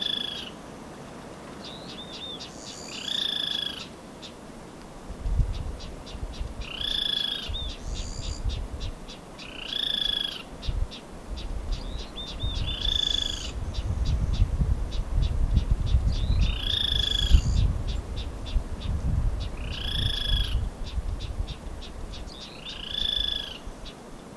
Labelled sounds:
Pale-bellied Tapaculo (Scytalopus griseicollis)
- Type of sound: call